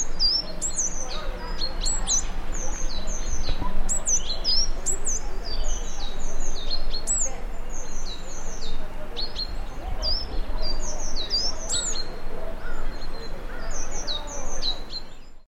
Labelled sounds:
Coal Tit (Periparus ater)
- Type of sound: call